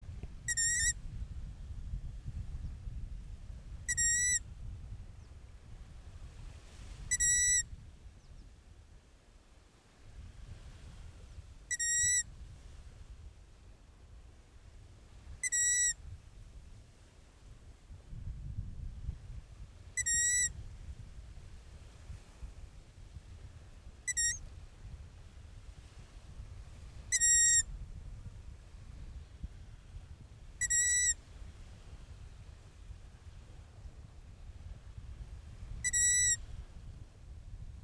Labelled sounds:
Long-eared Owl (Asio otus)
- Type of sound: begging call, call
- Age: juvenile
- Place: Comuna Corbu, Județul Constanța, Romania
- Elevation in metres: 0
- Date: 2022-08-05 11:45
- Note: Recording: 80 Hz LCF Processing: none